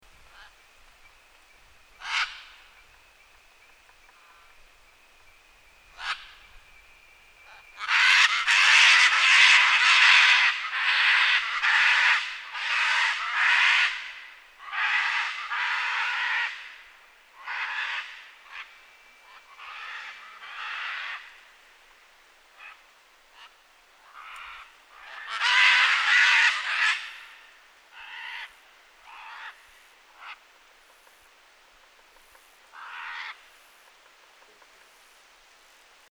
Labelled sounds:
Scarlet Macaw (Ara macao)
- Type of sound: canto
- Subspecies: macao
- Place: Sítio do Seu Esdras - M. Direita, Brazil
- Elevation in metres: 90
- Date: 2018-07-08 13:20
- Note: 5 indivíduos